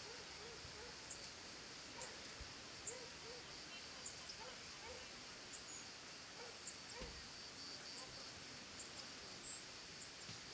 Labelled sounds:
Mediterranean Flycatcher (Muscicapa tyrrhenica)
- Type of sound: call